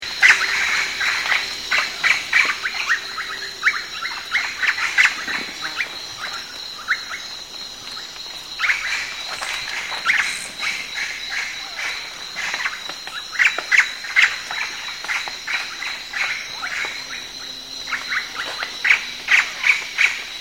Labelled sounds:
Russet-backed Oropendola (Psarocolius angustifrons)
- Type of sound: call
- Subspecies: alfredi
- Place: Sajta, Cochabamba, Bolivia
- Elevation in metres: 250
- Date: 1994-11-30 7:00
- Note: A flock moving through the canopy